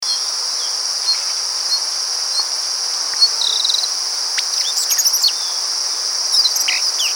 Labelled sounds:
Little Pied Flycatcher (Ficedula westermanni)
- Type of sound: call, song
- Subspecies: hasselti
- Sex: male
- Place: Java; Cibodas, above the waterfall, Indonesia
- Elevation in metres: 1900
- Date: 2012-11-07 10:06
- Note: Calls following by part of song phrase (bird flew). The song is very quiet (much quieter than typical call notes of this species) and only discernible from a short distance - this recording was made with the microphone only c1.5m from the bird. Same male as XC166506, XC166507, XC166508